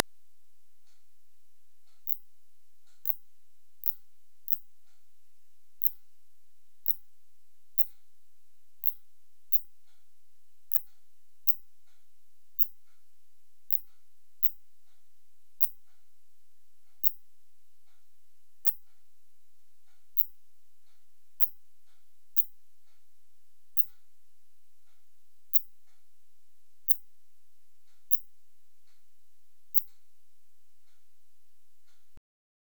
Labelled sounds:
Mediterranean Katydid (Phaneroptera nana)
- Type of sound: calling song
- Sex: male
- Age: adult
- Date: 2018-08-01 02:27
- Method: studio recording
- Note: original filename: Phaneropteranana2018_072 M00158.WAV, M in Gazekäfig